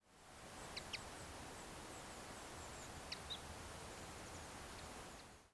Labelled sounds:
Common Linnet (Linaria cannabina)
- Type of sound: flight call
- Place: Gäfner Höhe, Laterns, Vorarlberg, Austria
- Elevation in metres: 1800
- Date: 2021-10-20 13:35